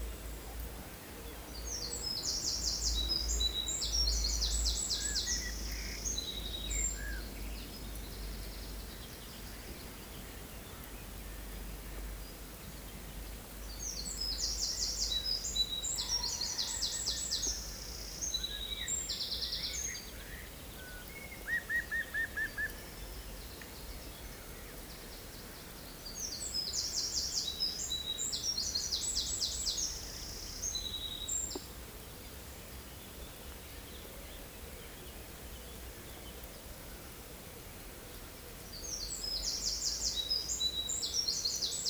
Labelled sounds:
European Green Woodpecker (Picus viridis)